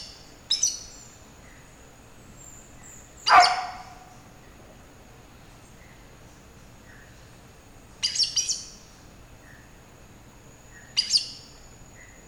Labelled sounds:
Pale-mandibled Aracari (Pteroglossus erythropygius)
- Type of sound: call